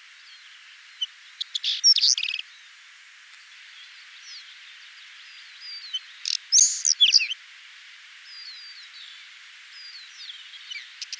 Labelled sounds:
Whinchat (Saxicola rubetra)
- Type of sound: song